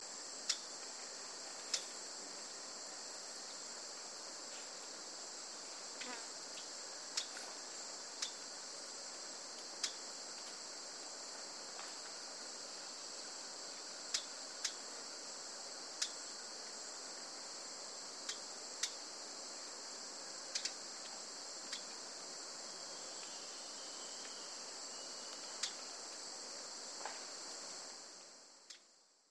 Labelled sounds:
Dusky Crested Flycatcher (Elminia nigromitrata)
- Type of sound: call
- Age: adult
- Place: Mikongo, Lope, Ogooué-Ivindo, Gabon
- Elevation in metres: 420
- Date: 2024-02-13 13:00
- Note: Recorded at close range while foraging near from ground